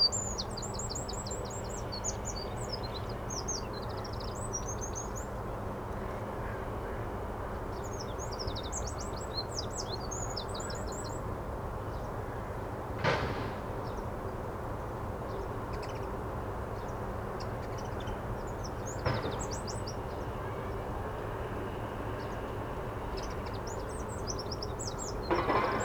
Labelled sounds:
Eurasian Wren (Troglodytes troglodytes)
- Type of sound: song